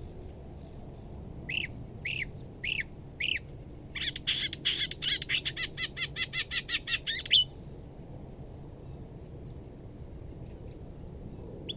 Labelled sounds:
Marsh Warbler (Acrocephalus palustris)
- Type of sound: song